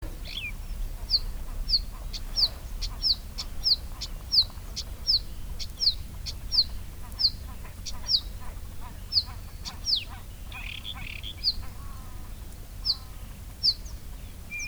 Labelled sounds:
Siberian Stonechat (Saxicola maurus)
- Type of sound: call
- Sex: male
- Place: Abzelilovskiy rayon, Respublika Bashkortostan, Russian Federation
- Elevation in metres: 400
- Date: 2016-05-06 07:00